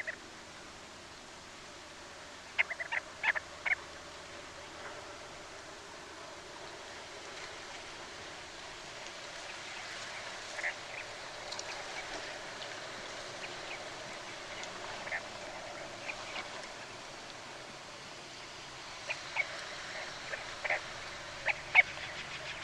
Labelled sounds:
Chestnut-bellied Sandgrouse (Pterocles exustus)
- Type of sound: flight call